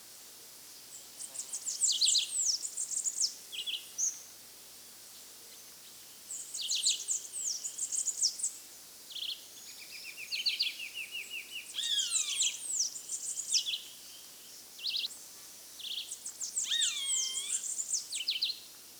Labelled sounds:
Bananaquit (Coereba flaveola)
- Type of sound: song
- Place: Rio Mococa, Caraguatatuba, São Paulo, Brazil
- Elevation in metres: 25
- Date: 1994-11-10 9:56
- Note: DCB 058- 2Bf